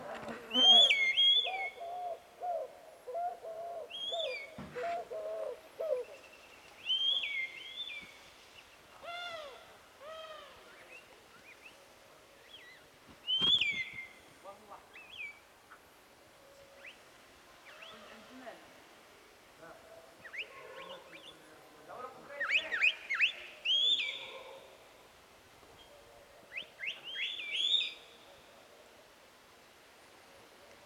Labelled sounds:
Tristram's Starling (Onychognathus tristramii)
- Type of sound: call, song
- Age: adult
- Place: Dahab, South Sinai Governorate, Wadi Qnai, Egypt
- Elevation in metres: 90
- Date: 1024-03-04 09:23
- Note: Close to the oasis